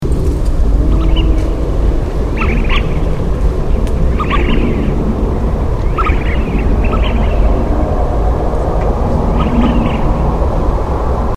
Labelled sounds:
Tufted Duck (Aythya fuligula)
- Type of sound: call
- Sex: male
- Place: Provaglio d'Iseo, Provincia di Brescia, Lombardia, Italy
- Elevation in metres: 190
- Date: 2016-02-22 13:14
- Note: Small group of eight individuals: 5 males and 3 females